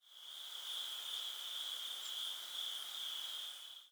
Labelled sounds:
European Robin (Erithacus rubecula)
- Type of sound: nocturnal flight call
- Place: Sakhalvasho, Adjara, Georgia
- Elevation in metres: 340
- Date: 2021-10-14 03:27